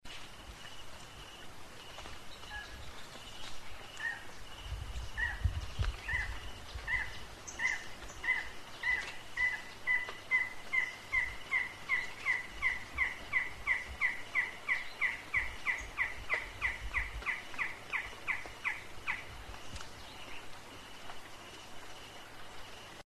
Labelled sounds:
Rufous-vented Tapaculo (Scytalopus femoralis)
- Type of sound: song
- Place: Peru below Abra Patricia, Peru
- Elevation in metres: 1850
- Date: 2006-06-05 11:00